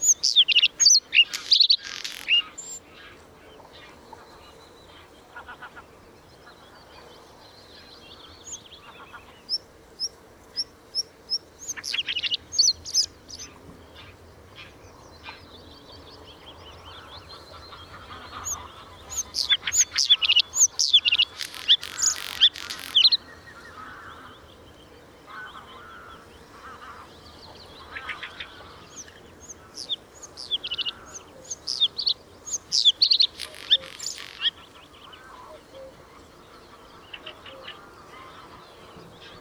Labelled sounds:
Bluethroat (Luscinia svecica)
- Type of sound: song